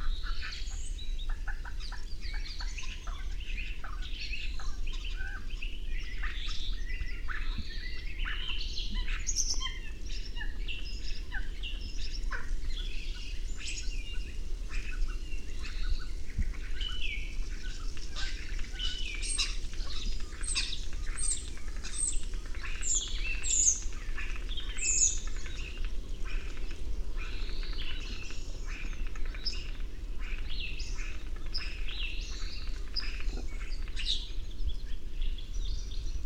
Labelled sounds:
Common Starling (Sturnus vulgaris)
- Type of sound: song